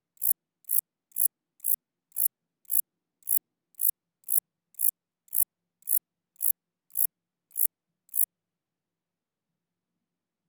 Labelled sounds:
Basque Bush-cricket (Zeuneriana abbreviata)
- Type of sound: calling song
- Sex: male
- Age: adult
- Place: (Pyrénées Atlantiques) Buzy, Tourbiere d’ Ourte et Serruse, 8-VIII-2020 – loc 1, France
- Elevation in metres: 368
- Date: 2020-08-09 01:22
- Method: studio recording